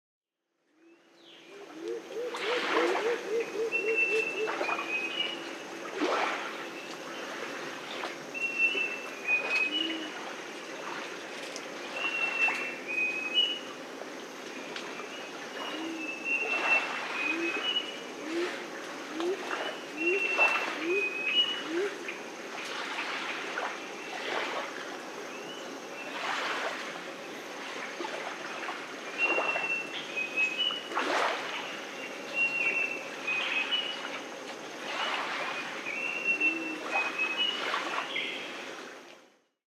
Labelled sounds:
Rusty Mouse-warbler (Origma murina)
- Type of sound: song
- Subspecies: capitalis
- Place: near Marandan Weser, Batanta, Indonesia
- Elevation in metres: 30
- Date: 2019-08-26 08:30